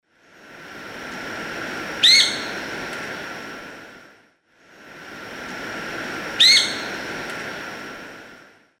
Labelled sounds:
Golden-olive Woodpecker (Colaptes rubiginosus)
- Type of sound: call
- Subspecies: buenavistae
- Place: Napo: Cascada San Rafael ('Coca Falls'), Ecuador
- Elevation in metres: 1300